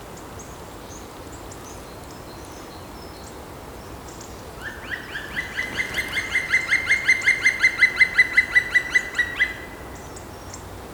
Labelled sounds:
Black Woodpecker (Dryocopus martius)
- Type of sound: song
- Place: Arrondissement d'Avesnes-sur-Helpe (near Anor), Nord, Hauts-de-France, France
- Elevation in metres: 220
- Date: 2022-02-12 10:10